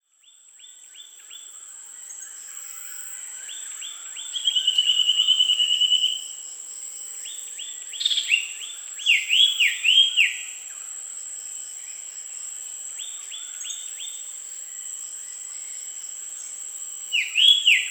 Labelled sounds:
Common Iora (Aegithina tiphia)
- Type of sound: song
- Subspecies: horizoptera
- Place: Pulau Ubin, near Noordin, Singapore
- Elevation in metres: 20
- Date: 2021-07-22 08:00